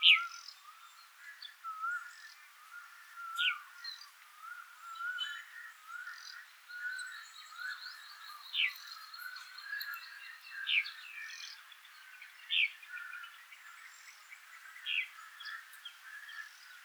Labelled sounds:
Red-whiskered Bulbul (Pycnonotus jocosus)
- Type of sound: call